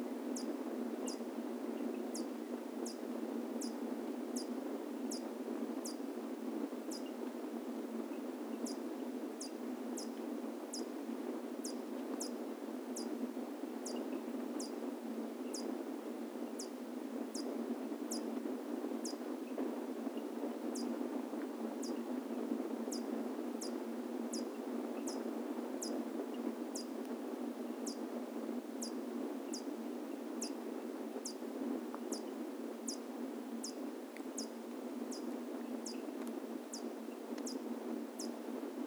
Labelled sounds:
Glowing Puffleg (Eriocnemis vestita)
- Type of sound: song